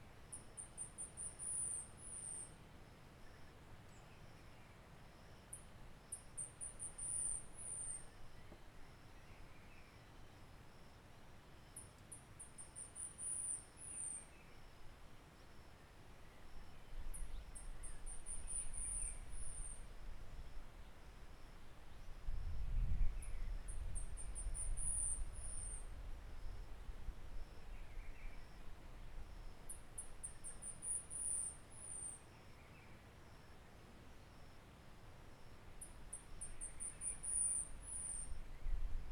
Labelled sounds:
Pectoral Sparrow (Arremon taciturnus)
- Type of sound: song